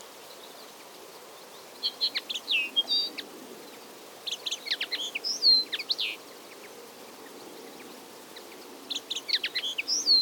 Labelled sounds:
Common Linnet (Linaria cannabina)
- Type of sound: song
- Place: Luccombe Down, Isle of Wight, England, United Kingdom
- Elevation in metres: 240
- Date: 2022-05-01 08:45